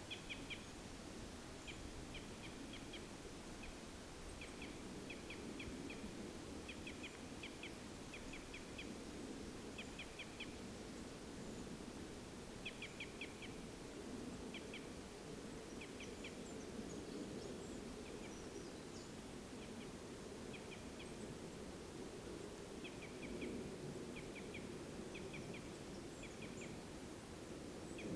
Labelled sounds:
Red Crossbill (Loxia curvirostra)
- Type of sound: call